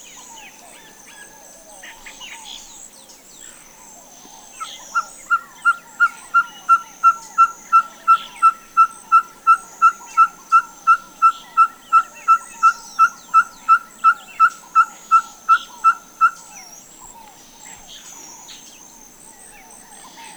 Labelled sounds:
Ferruginous Pygmy Owl (Glaucidium brasilianum)
- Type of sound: canto